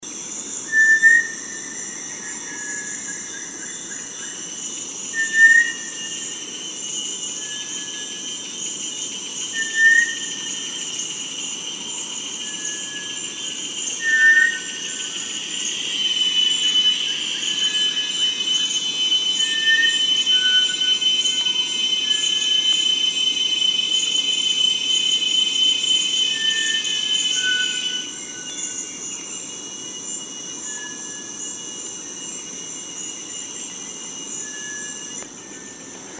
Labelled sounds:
Cinereous Tinamou (Crypturellus cinereus)
- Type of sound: song
- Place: Parque Nacional da Amazônia, Brazil
- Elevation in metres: 90
- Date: 2000-09-03 17:46
- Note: edge of humid forest at dusk